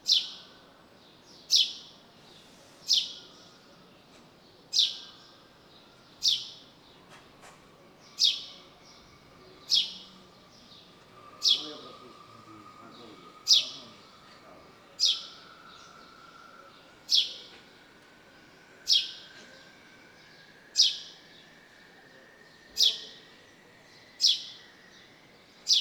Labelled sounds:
House Sparrow (Passer domesticus)
- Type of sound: call